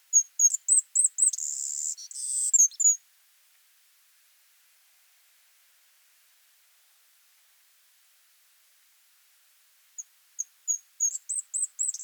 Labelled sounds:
Savannah Sparrow (Passerculus sandwichensis)
- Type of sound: song